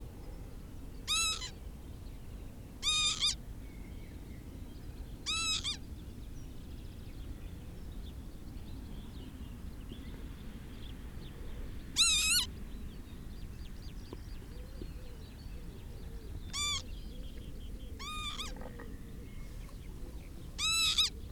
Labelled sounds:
Northern Lapwing (Vanellus vanellus)
- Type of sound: call, flight call
- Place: Ryedale District (near West Heslerton), North Yorkshire, England, United Kingdom
- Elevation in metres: 150
- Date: 2016-06-24 06:43